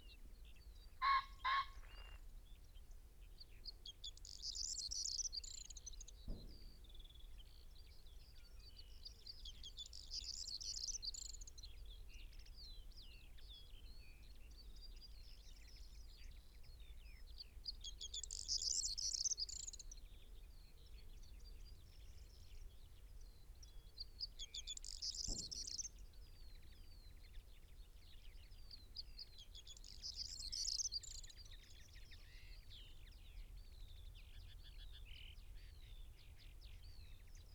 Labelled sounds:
Corn Bunting (Emberiza calandra)
- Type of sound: song